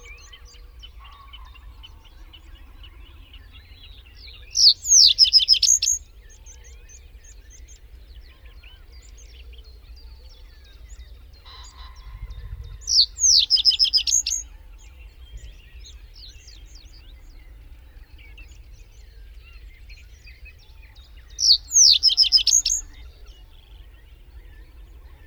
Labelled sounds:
Common Reed Bunting (Emberiza schoeniclus)
- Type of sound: song